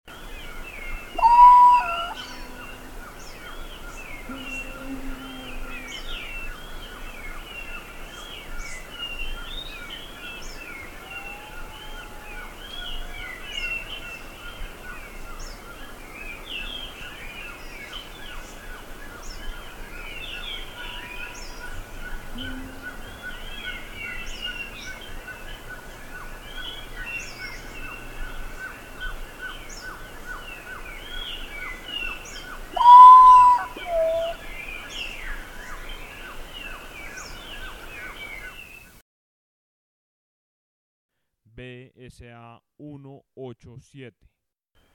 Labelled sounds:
Common Potoo (Nyctibius griseus)
- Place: SFF Iguaque, vereda San Pedro de Iguaque, Centro de visitantes, Colombia
- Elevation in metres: 3000
- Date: 1997-05-01